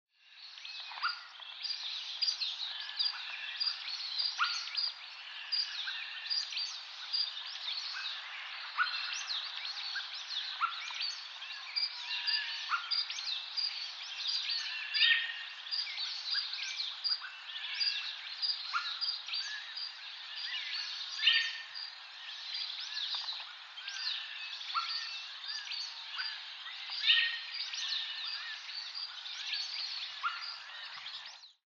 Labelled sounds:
Creamy-bellied Thrush (Turdus amaurochalinus)